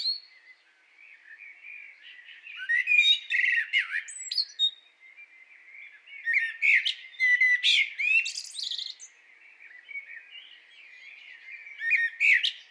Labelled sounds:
Common Blackbird (Turdus merula)
- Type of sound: song